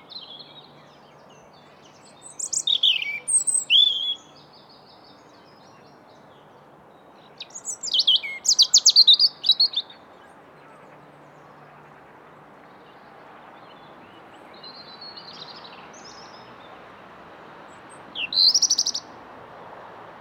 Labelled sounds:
European Robin (Erithacus rubecula)
- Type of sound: song